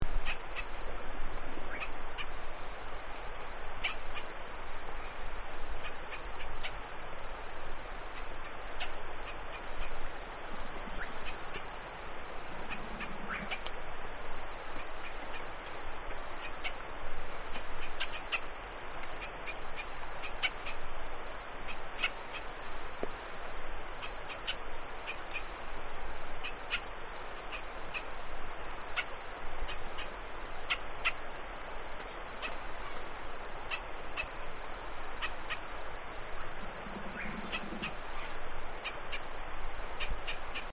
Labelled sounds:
Cabanis's Spinetail (Synallaxis cabanisi)
- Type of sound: song
- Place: Manu Learning Center, Madre de Dios, Peru
- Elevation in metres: 500
- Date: 2011-07-08 10:53